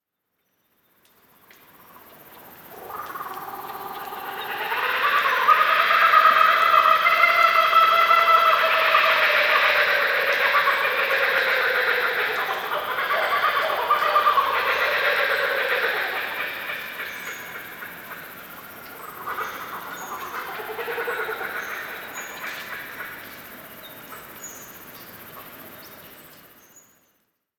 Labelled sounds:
Laughing Kookaburra (Dacelo novaeguineae)
- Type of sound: call
- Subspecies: novaeguineae
- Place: Royal National Park, New South Wales, Australia
- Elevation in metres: 100
- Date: 2011-12-24 06:00